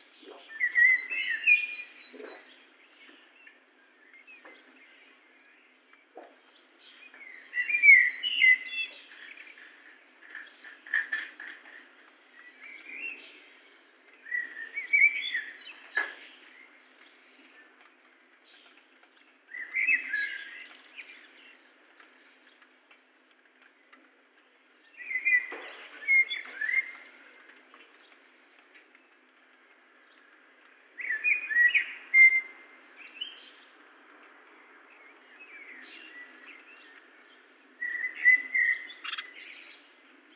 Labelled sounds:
Common Blackbird (Turdus merula)
- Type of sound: song